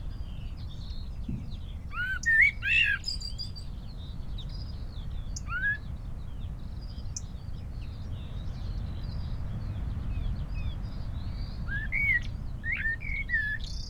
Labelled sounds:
Common Blackbird (Turdus merula)
- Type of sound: song